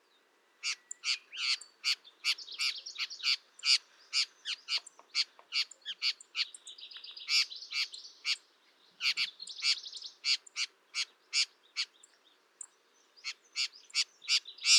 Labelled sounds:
Chinese Babax (Pterorhinus lanceolatus)
- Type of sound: call
- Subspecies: lanceolatus
- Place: Hunan province, Ba Da Gong Shan, China
- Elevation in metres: 1000
- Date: 2010-06-06 10:00